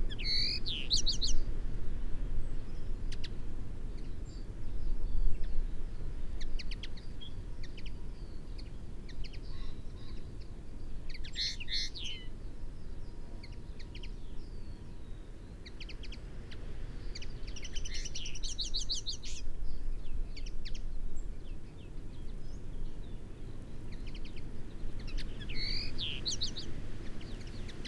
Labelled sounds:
Common Linnet (Linaria cannabina)